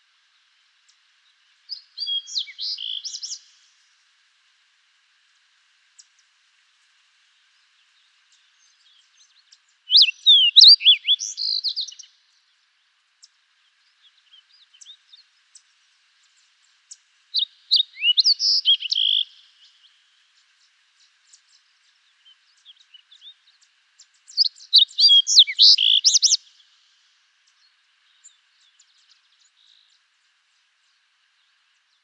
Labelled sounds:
Slate-colored Fox Sparrow (Passerella schistacea)
- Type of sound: song